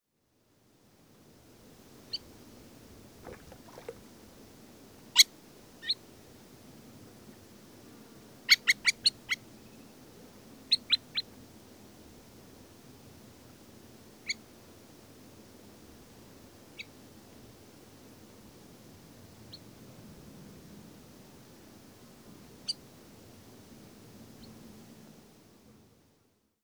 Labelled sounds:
Little Tern (Sternula albifrons)
- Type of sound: call, flight call
- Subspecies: sinensis
- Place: Jiuduansha Wetland National Nature Reserve, Shanghai, China
- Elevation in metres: 0
- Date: 2023-09-08 11:41